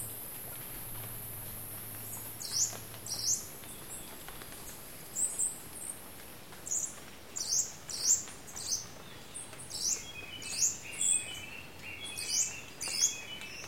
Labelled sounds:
Choco Warbler (Myiothlypis chlorophrys)